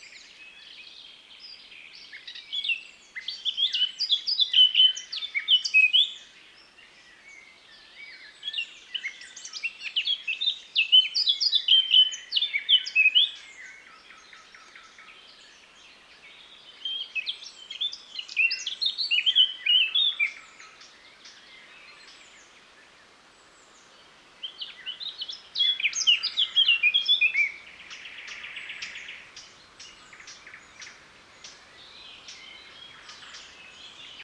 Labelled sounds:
Eurasian Blackcap (Sylvia atricapilla)
- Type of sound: song